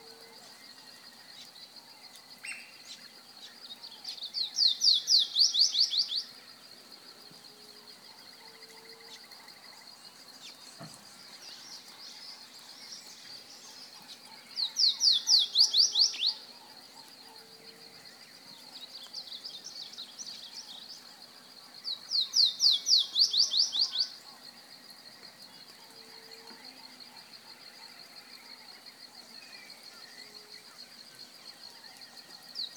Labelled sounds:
Cinnamon-rumped Seedeater (Sporophila torqueola)
- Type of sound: song